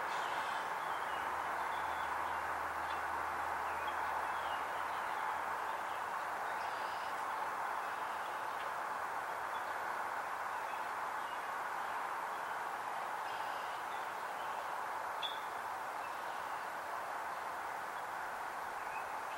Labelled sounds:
Red-winged Blackbird (Agelaius phoeniceus)